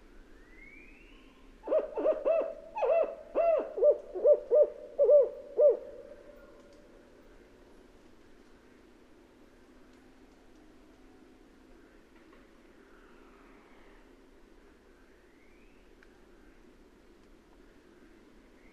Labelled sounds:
Fulvous Owl (Strix fulvescens)
- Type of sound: song